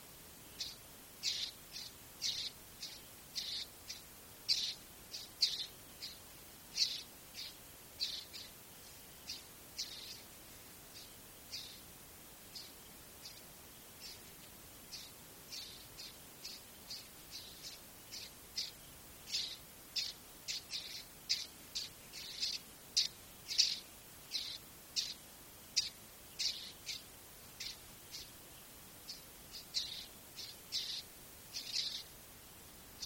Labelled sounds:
Sunda Bush Warbler (Horornis vulcanius)
- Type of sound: call